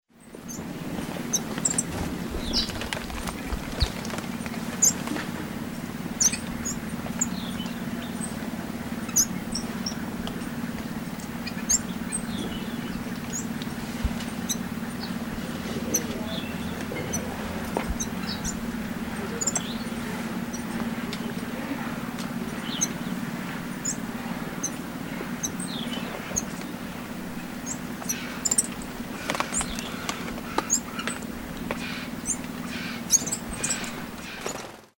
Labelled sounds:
Lacrimose Mountain Tanager (Anisognathus lacrymosus)
- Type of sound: call, foraging calls
- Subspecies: palpebrosus
- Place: Napo: upper Cordillera de los Huacamayos, Ecuador
- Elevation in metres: 2250